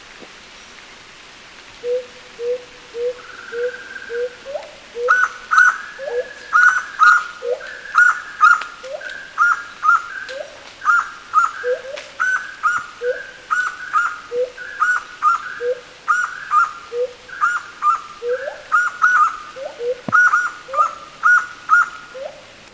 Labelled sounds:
Bare-headed Laughingthrush (Melanocichla calva)
- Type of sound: call, song
- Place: Mount Kinabalu, Jalan Kinabalu, Sabah, Malaysia
- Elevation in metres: 1800
- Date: 2015-11-07 15:30